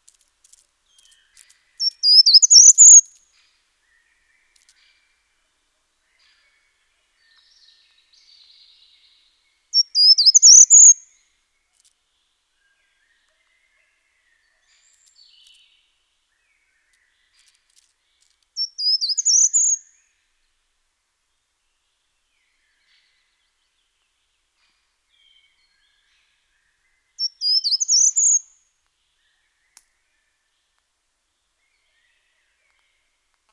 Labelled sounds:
Short-toed Treecreeper (Certhia brachydactyla)
- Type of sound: song